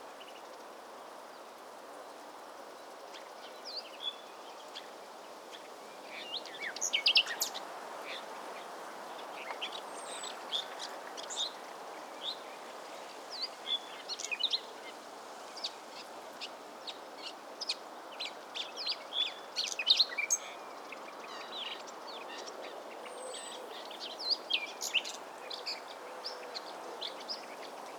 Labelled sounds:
Common Nightingale (Luscinia megarhynchos)
- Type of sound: song